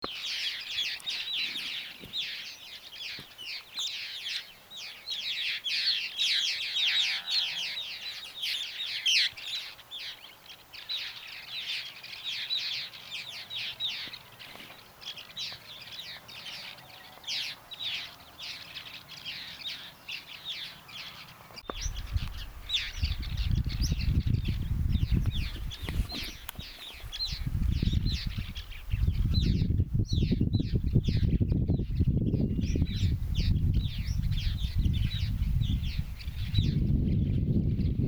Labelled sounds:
South African Cliff Swallow (Petrochelidon spilodera)
- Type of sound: call
- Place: Shoongezight Cliffswallow colony, Jagersfontein rd, BloemfonteinFree State, South Africa
- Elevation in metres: 1300
- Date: 2018-12-12 06:00